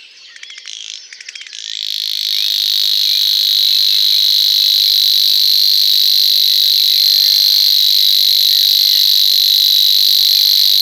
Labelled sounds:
Savi's Warbler (Locustella luscinioides)